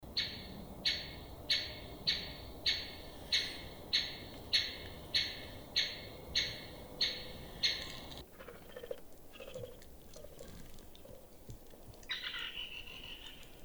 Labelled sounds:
Great Spotted Woodpecker (Dendrocopos major)
- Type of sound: call
- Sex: male
- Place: Brumunddal, Langodden, Furnesfjorden, Norway
- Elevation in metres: 120
- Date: 2012-11-24 02:30